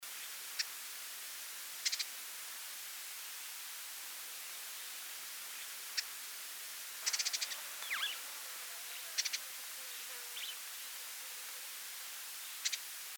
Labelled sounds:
Dusky Sunbird (Cinnyris fuscus)
- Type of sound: call
- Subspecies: fuscus
- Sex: male
- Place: c35km from R355 on rd into Tankwa Karoo NP, Breede River DC, Cape Winelands, Western Cape, South Africa
- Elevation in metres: 400
- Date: 2019-10-23 09:17